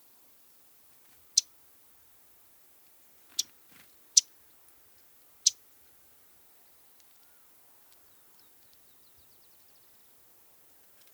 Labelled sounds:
Black-throated Grey Warbler (Setophaga nigrescens)
- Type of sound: call